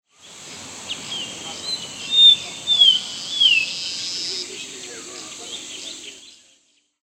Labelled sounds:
Black-winged Cuckooshrike (Lalage melaschistos)
- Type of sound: song
- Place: Nanjingli Ridge, north of Ruili, China
- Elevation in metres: 1400
- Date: 2008-05-30 15:20